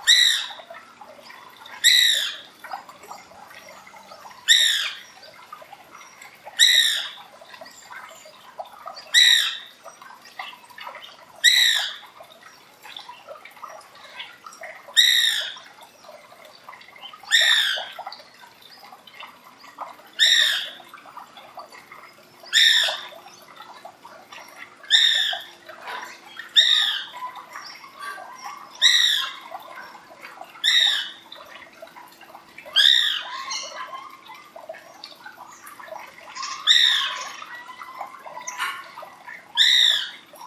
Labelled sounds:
White Woodpecker (Melanerpes candidus)
- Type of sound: alarm call